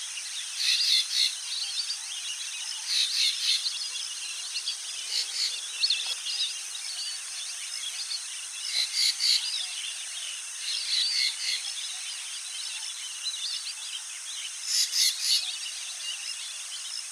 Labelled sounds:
Racket-tailed Treepie (Crypsirina temia)
- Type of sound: call